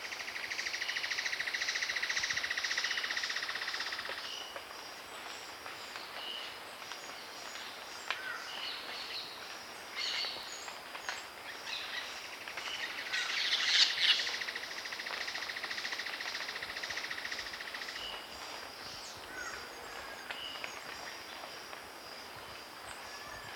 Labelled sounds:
Alagoas Foliage-gleaner (Philydor novaesi)